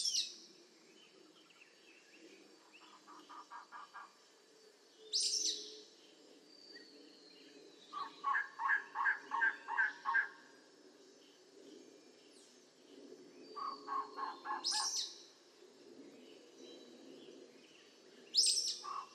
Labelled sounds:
Elegant Trogon (Trogon elegans)
- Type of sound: song